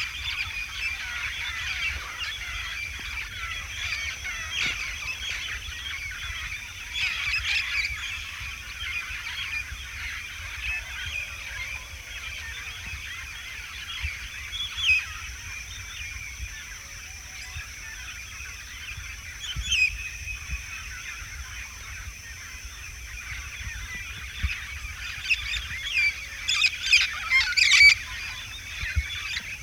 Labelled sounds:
Red-lored Amazon (Amazona autumnalis)
- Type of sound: call